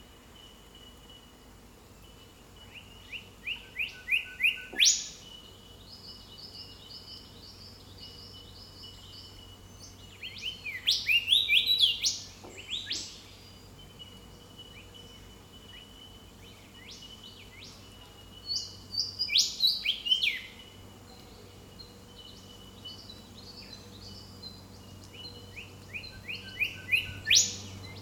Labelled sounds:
Australian Golden Whistler (Pachycephala pectoralis)
- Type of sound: call